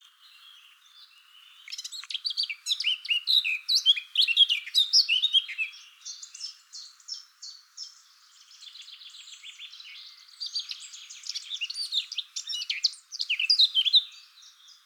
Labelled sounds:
Eurasian Blackcap (Sylvia atricapilla)
- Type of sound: song
- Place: Groenekan, De Bilt, Utrecht, Netherlands
- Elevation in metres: 10
- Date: 2014-04-19 14:00